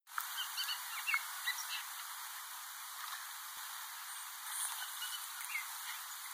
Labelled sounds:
Bullock's Oriole (Icterus bullockii)
- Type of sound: song
- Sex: male
- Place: Blythe, Riverside County, California, United States
- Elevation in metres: 90
- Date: 2020-03-30 08:00